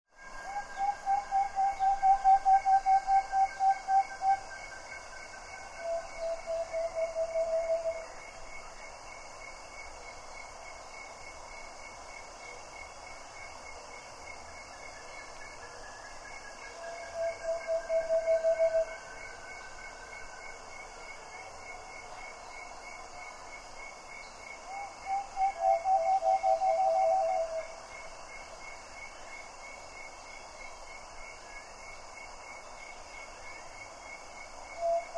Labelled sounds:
Yellow-spotted Barbet (Buccanodon duchaillui)
- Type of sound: song
- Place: Atewa Range, Sagyimase, Ghana
- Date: 2022-03-11 17:30
- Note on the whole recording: Song of two birds